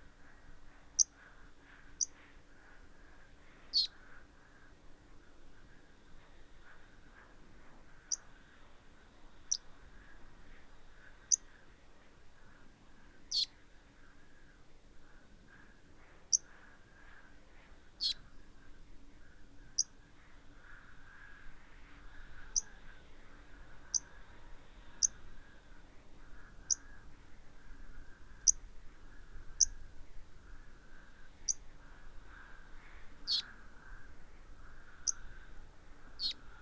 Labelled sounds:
Corn Bunting (Emberiza calandra)
- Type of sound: call